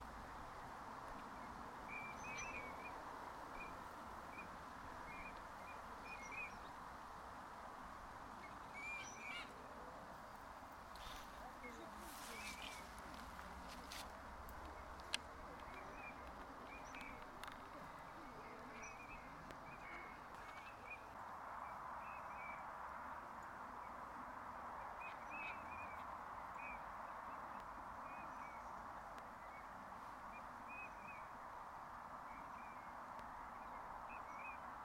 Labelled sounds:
Eurasian Teal (Anas crecca)
- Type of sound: call
- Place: Beddington Farm, London, United Kingdom
- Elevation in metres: 30
- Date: 2020-11-21 11:33